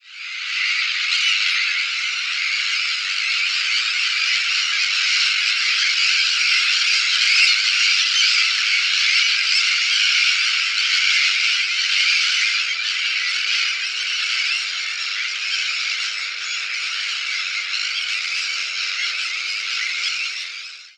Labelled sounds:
Sandwich Tern (Thalasseus sandvicensis)
- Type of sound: call
- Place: Schoorl, Bergen, North Holland, Netherlands
- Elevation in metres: 0
- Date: 2020-05-07 20:30